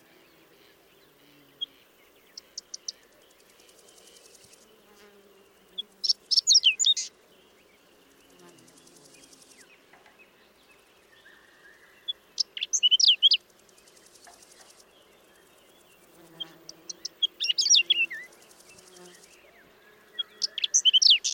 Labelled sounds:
Whinchat (Saxicola rubetra)
- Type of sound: song